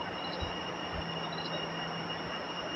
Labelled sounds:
Scarlet Flycatcher (Pyrocephalus rubinus)
- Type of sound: song
- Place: Vereda La Selva, Popayán, Cauca, Colombia
- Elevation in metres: 1860
- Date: 2020-02-25 19:00